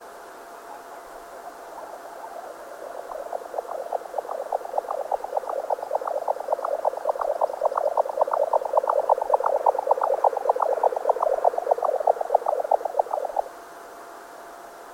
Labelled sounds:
Jack Snipe (Lymnocryptes minimus)
- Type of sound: drumming, flight call
- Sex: male
- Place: Kautokeino, Kautokeino, Finnmark, Norway
- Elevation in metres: 300
- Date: 2015-06-20 02:30
- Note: Overnight recording in the breeding area with Zoom H4n and Panasonic DIY-elements. No parabola, only kitten for reducing wind-disturbance